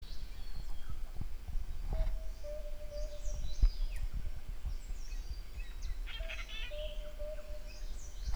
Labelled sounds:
Sunda Cuckoo (Cuculus lepidus)
- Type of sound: call
- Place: Golo Lusang, Flores, Indonesia
- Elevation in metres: 1100
- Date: 2011-07-10 11:30